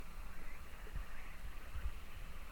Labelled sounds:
Spotted Crake (Porzana porzana)
- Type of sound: song
- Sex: male
- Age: adult
- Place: Arrondissement d'Abbeville (near Noyelles-sur-Mer), Somme, Hauts-de-France, France
- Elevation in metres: 0
- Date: 2021-06-01 01:31